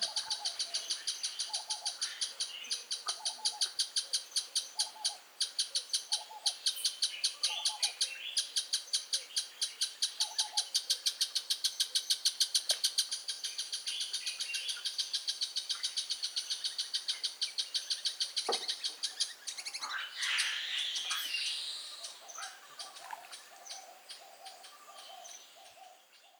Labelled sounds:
Grey-headed Kingfisher (Halcyon leucocephala)
- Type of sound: call
- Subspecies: leucocephala
- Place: Wassadou, Tambacounda, Senegal
- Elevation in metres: 10
- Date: 2018-06-17 06:30